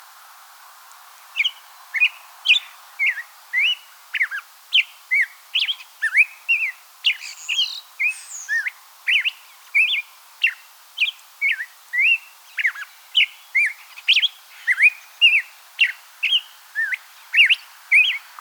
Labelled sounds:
Black-headed Grosbeak (Pheucticus melanocephalus)
- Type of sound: song
- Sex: male
- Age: adult
- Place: Klamath Marsh NWR Headquarters, Chiloquin, Klamath County, Oregon, United States
- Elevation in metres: 1400
- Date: 2021-05-30 15:16